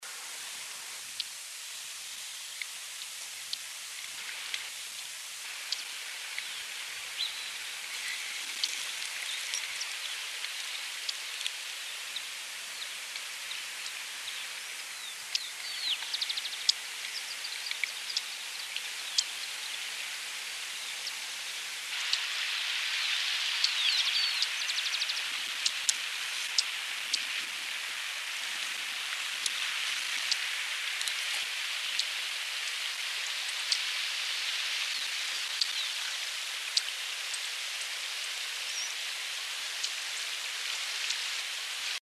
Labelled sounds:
Black-hooded Sierra Finch (Phrygilus atriceps)
- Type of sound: flight call
- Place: Bombeo, Cochabamba, Bolivia
- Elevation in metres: 3750
- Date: 2021-02-24 17:51
- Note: DCB 830-10